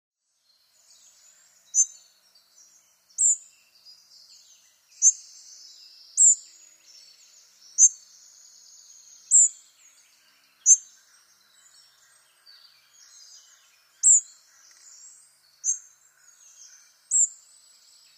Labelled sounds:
Spotted Flycatcher (Muscicapa striata)
- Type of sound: song
- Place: Haacht, Vlaams-Brabant, Vlaanderen, Belgium
- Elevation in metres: 10
- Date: 2021-05-16 06:00